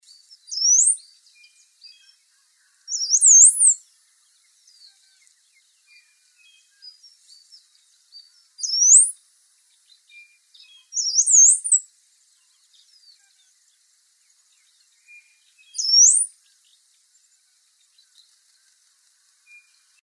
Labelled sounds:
Grey-winged Inca Finch (Incaspiza ortizi)
- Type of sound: song
- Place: Hacienda Limon, Lucma, Celendin, Peru
- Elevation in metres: 2300
- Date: 2010-12-20